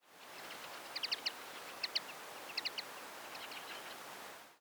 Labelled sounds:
Common Linnet (Linaria cannabina)
- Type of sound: flight call
- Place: Sääre, Saaremaa Parish, Saare County, Estonia
- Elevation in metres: 0
- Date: 2022-10-24 08:00